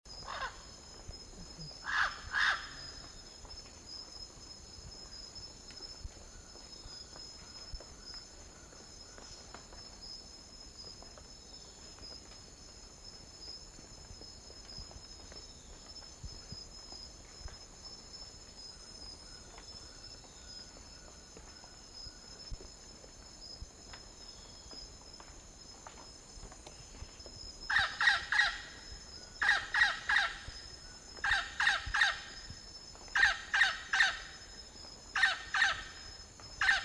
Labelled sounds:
Southern Mealy Amazon (Amazona farinosa)
- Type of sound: call
- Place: 17km NW Pedro Vicente Maldonado, Pichincha, Ecuador
- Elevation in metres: 300
- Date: 1997-07-12 06:30
- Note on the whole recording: Natural vocalization from unseen bird about 30m up in canopy for forest. Flying at end of cut. Recorded simultaneously by Paul Coopmans